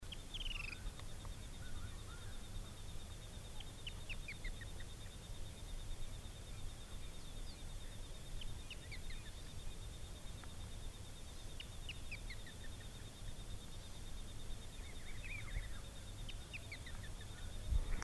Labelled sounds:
Pearly-vented Tody-Tyrant (Hemitriccus margaritaceiventer)
- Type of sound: song
- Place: Argentina Campo Avalos, Rio Mirinay-cerca Casco Cambai, Monte Caseros, Corrientes, Argentina
- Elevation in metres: 80
- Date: 2010-08-20